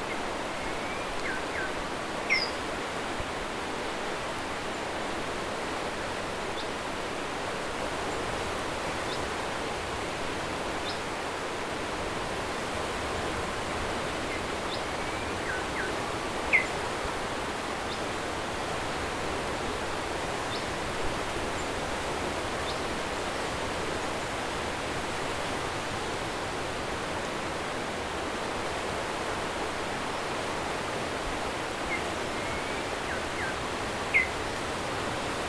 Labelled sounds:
Antioquia Wren (Thryophilus sernai)
- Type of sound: song